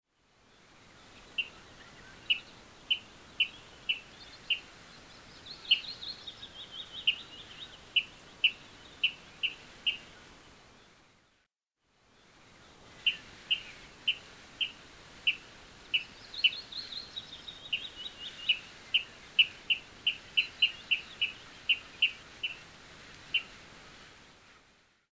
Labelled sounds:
Water Rail (Rallus aquaticus)
- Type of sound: song
- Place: Vendelsjön, Uppland, Sweden
- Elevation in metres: 50
- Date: 2012-05-06 08:05